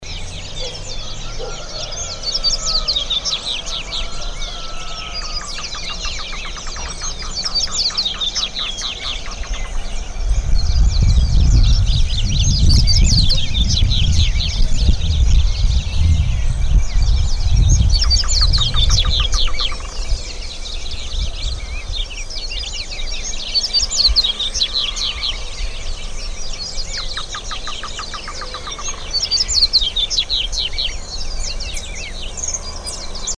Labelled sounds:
Saffron Finch (Sicalis flaveola)
- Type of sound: song
- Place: North-east of La Para, Mar Chiquita, Córdoba, Argentina
- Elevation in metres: 80
- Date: 2004-12-19 08:30